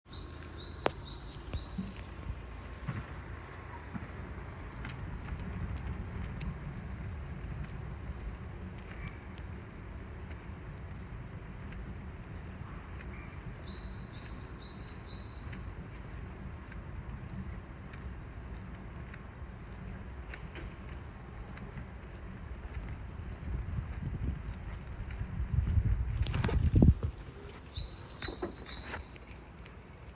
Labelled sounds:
Red-breasted Flycatcher (Ficedula parva)
- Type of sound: song
- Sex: male
- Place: Stockholm, Stockholm Municipality, Stockholms län, Sweden
- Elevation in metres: 40
- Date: 2022-06-08 08:10
- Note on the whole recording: No modification of rec file